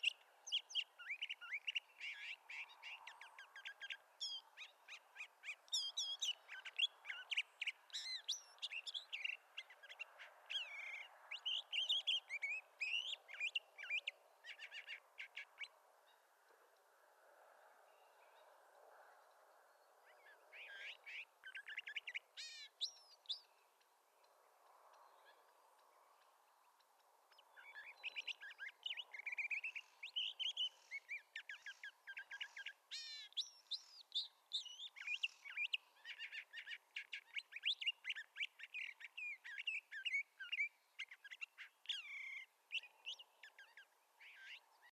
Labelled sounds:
Curve-billed Thrasher (Toxostoma curvirostre)
- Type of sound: song